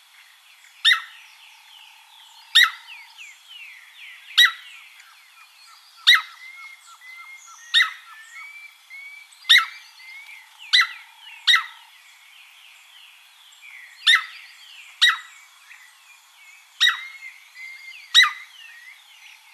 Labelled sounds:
Blue Manakin (Chiroxiphia caudata)
- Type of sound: call